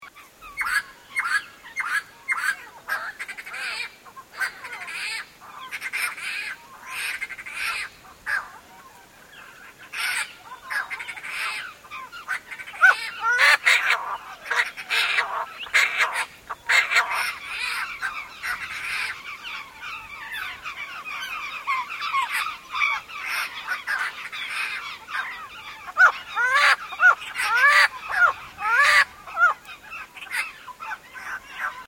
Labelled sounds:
Little Friarbird (Philemon citreogularis)
- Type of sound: call, song
- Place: Shady Lagoons, Norman River, Gulf, Qld, Australia
- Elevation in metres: 4
- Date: 1993-07-23 12:30
- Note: 2 or more birds, variety of calls & song phrases